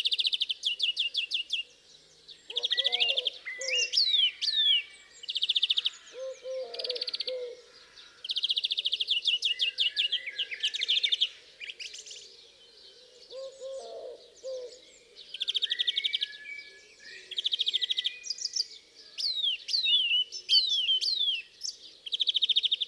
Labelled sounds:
European Greenfinch (Chloris chloris)